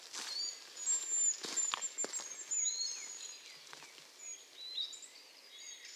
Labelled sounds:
Hazel Grouse (Tetrastes bonasia)
- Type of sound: song
- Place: Bellefontaine, Jura, Bourgogne-Franche-Comté, France
- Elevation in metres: 1300
- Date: 2021-04-19 06:30